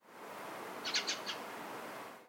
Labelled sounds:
Ring Ouzel (Turdus torquatus)
- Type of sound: nocturnal flight call
- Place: Montpellier, Hérault, Languedoc-Roussillon, France
- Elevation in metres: 50
- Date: 2020-03-26 23:30
- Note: NFC - Noise Reduction -